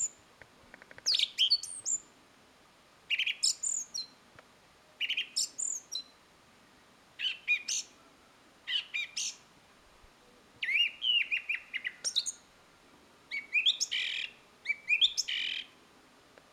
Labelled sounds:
Song Thrush (Turdus philomelos)
- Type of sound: song